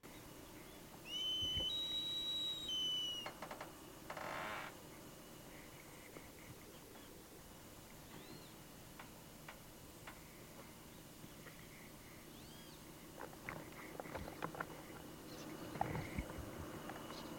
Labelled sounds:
Great Black Hawk (Buteogallus urubitinga)
- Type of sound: call
- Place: Arauca, Arauca, Caño Limón, Colombia
- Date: 1991-01-26